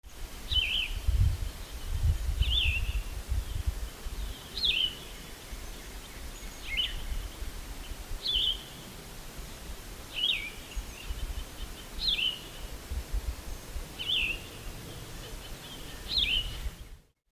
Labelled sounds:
Yellow-throated Vireo (Vireo flavifrons)
- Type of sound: song
- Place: Lost Maples SNA, Bandera County, Texas, United States